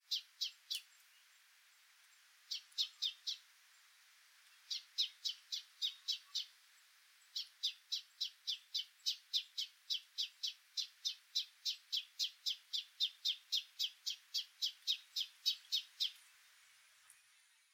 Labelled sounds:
Scarlet-chested Sunbird (Chalcomitra senegalensis)
- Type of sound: call
- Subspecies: senegalensis
- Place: Toubab Dialaw, Thiès, Senegal
- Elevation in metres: 10
- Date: 2016-03-27 18:00